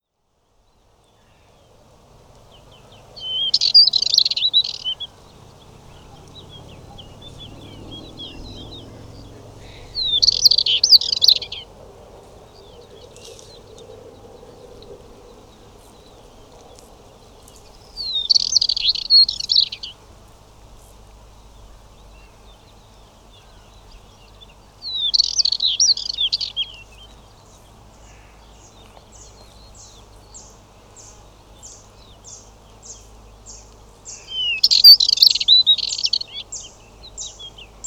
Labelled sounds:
Spectacled Warbler (Curruca conspicillata)
- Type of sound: song
- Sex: male
- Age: adult
- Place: Craco, Province of Matera, Basilicata, Italy
- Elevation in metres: 100
- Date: 2022-05-15 11:09